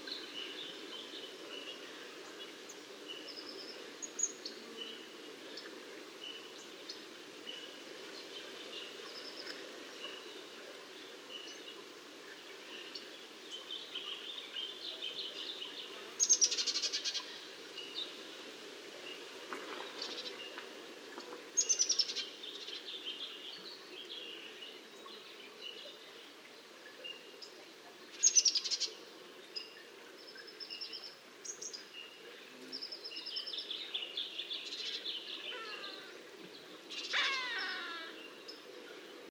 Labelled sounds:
Cooper's Hawk (Accipiter cooperii)
- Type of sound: call